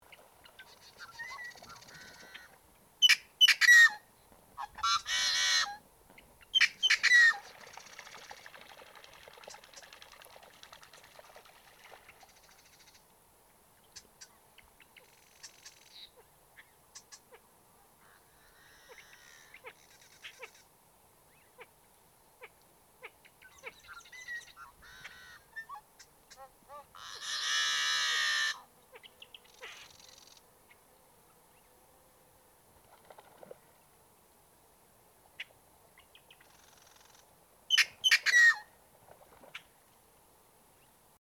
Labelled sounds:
Yellow-headed Blackbird (Xanthocephalus xanthocephalus)
- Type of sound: song
- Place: Catnip Reservoir, Washoe County, Nevada, United States
- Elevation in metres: 1800
- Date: 2019-06-22 11:00